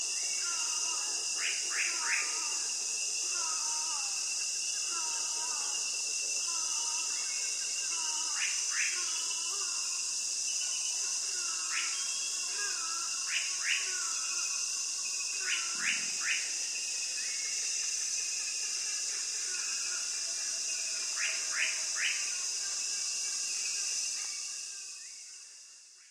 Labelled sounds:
Finsch's Rufous Thrush (Stizorhina finschi)
- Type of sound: song
- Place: Parc National de la forêt de Taï (Camp Mangabey area), Ivory Coast
- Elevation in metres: 200
- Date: 2023-10-30 17:30